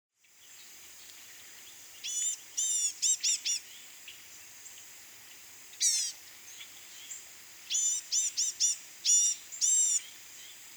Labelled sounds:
Blue-grey Gnatcatcher (Polioptila caerulea)
- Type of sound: call, song
- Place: Tosohatchee Wildlife Management Area, Orange County, Florida, United States
- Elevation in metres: 10
- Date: 2014-03-04 09:44
- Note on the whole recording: high in oak brief White-eye Vireo imitation